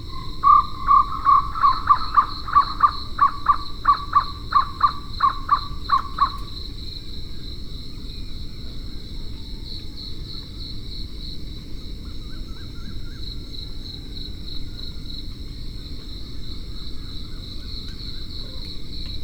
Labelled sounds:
Jungle Owlet (Glaucidium radiatum)
- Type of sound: call